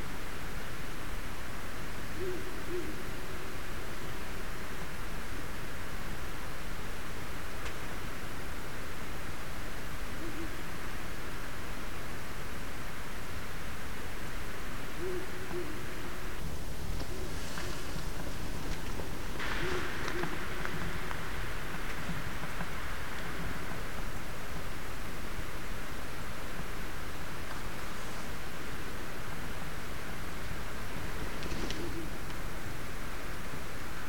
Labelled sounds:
Ural Owl (Strix uralensis)
- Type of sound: song